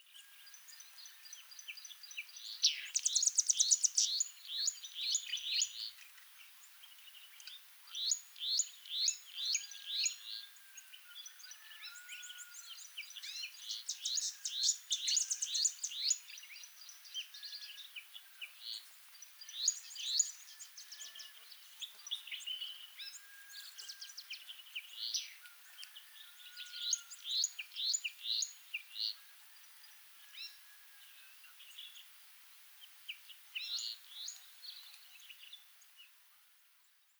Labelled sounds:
Tawny-flanked Prinia (Prinia subflava)
- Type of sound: song
- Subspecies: subflava
- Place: Plateau de Dande, Dindefelo, Kédougou, Senegal
- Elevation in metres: 440
- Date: 2018-02-26 08:30